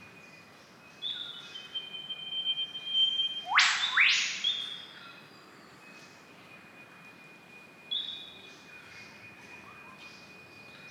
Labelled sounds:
Eastern Whipbird (Psophodes olivaceus)
- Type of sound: song